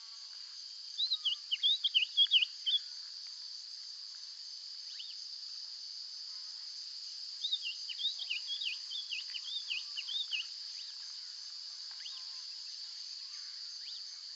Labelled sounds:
Plumbeous Seedeater (Sporophila plumbea)
- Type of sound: call, song
- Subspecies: plumbea
- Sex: male
- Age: adult
- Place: Pampa de San Lorenzo, Riberalta, Beni, Bolivia
- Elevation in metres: 160
- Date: 2023-10-19 06:56
- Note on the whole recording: singing from the top of a 5 m tree in cerrado; occasional short, sweet calls in between songs